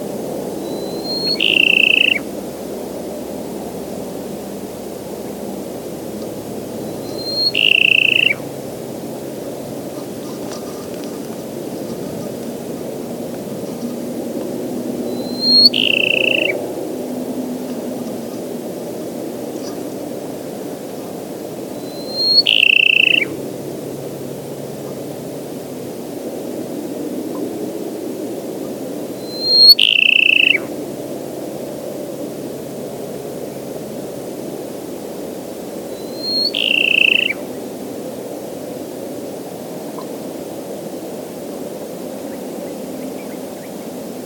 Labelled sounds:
African Rock Pipit (Anthus crenatus)
- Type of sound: song